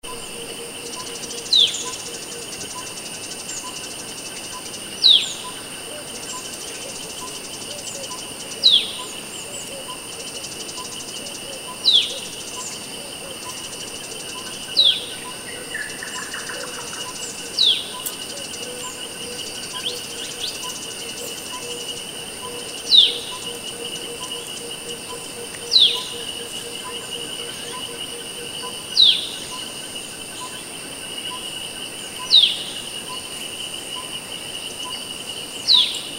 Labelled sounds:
Purple-throated Cuckooshrike (Campephaga quiscalina)
- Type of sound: song
- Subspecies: quiscalina
- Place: Bobiri Butterfly Reserve, Ghana
- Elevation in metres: 200
- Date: 2010-03-09
- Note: Clear single, repeated note was the only vocalization we heard